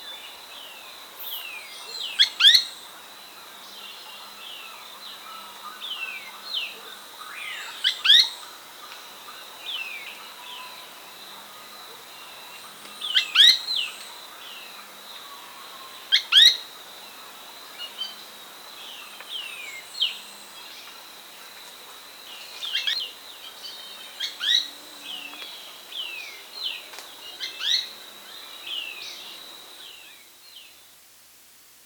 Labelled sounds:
Azara's Spinetail (Synallaxis azarae)
- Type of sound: song